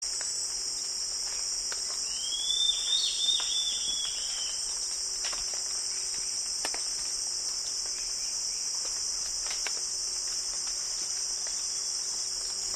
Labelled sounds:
Hairy-crested Antbird (Rhegmatorhina melanosticta)
- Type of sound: song
- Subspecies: melanosticta
- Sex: male
- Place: El Encanto, El Encanto, Amazonas, Colombia
- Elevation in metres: 140
- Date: 2017-02-09 08:00
- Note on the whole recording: Male responding to playback. Rather wary, moving in wide circle around observers, changing perches often, and never approaching very closely